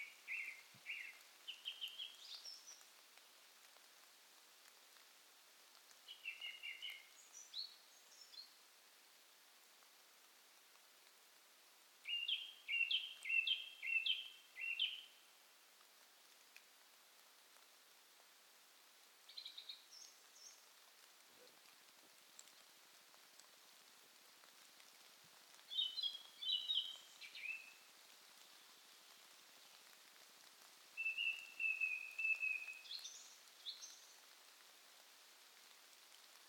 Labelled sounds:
Song Thrush (Turdus philomelos)
- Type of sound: song